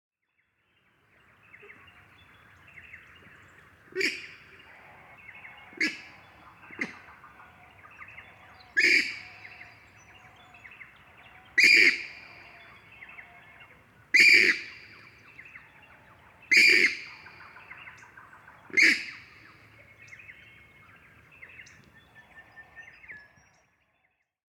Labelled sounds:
Australasian Swamphen (Porphyrio melanotus)
- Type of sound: song
- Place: Dunn's Swamp, Wollemi National Park, New South Wales, Australia
- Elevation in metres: 650
- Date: 2020-06-30 07:30